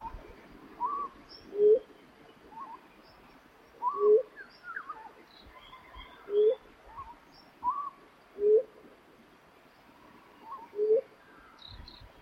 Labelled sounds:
Wetar Ground Dove (Pampusana hoedtii)
- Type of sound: km from Indonesia in East Timor. ? song
- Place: About 1 km from the main road, about, East Timor
- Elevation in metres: 5
- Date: 2005-05-04